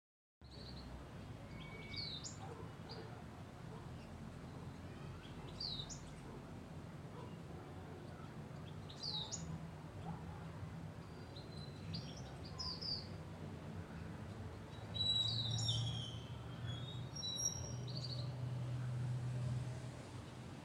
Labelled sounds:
Scrub Euphonia (Euphonia affinis)
- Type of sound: song
- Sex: male
- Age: adult
- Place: Tuxtla Gutiérrez, Tuxtla Gutiérrez, Chiapas, Mexico
- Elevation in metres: 550
- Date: 2020-09-21 18:31